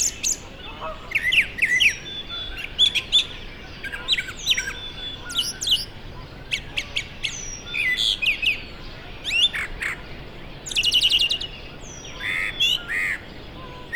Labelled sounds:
Brown Thrasher (Toxostoma rufum)
- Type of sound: song